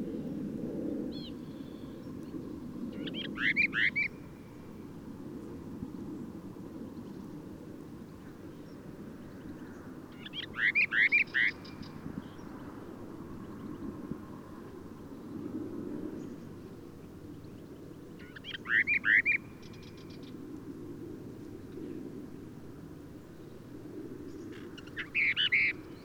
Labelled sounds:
Western Orphean Warbler (Curruca hortensis)
- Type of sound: song